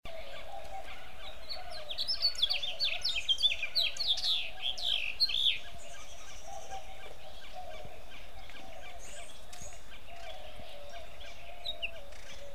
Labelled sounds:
House Finch (Haemorhous mexicanus)
- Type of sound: song
- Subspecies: ruberrimus
- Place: San Isidro, Baja Sur, Mexico
- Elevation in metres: 100
- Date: 2007-03-16 09:45